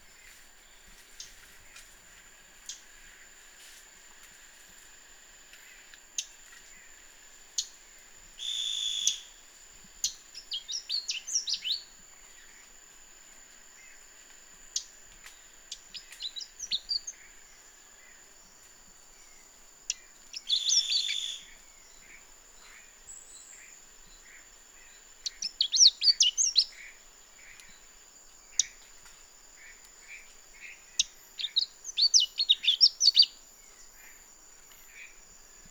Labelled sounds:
Canada Warbler (Cardellina canadensis)